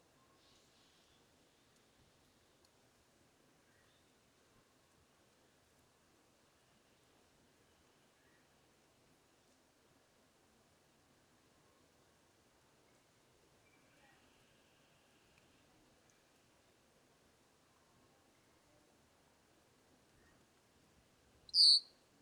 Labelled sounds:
Spotted Forktail (Enicurus maculatus)
- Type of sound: call